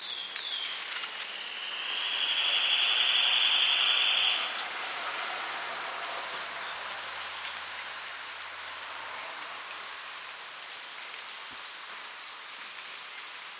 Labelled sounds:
Riverbank Warbler (Myiothlypis rivularis)
- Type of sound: song
- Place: Montsinéry-Tonnegrande, Rivière des Cascades, French Guiana
- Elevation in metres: 10
- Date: 2018-11-18 09:00